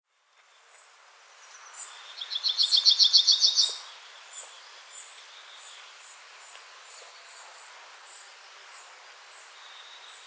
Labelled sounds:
Yellowhammer (Emberiza citrinella)
- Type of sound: alarm call, song
- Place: Naturpark Stromberg-Heuchelberg, Baden-Württemberg, Germany
- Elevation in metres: 220
- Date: 2014-07-30
- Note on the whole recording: On top of a tree just outside deciduous forest, overlooking meadows. First singing, then, after some silence, high pitched alarm calls. Reason: a low circling Sparrowhawk (Accipiter nisus). Same spot and probably same bird as XC189339. Afternoon, sunny, windy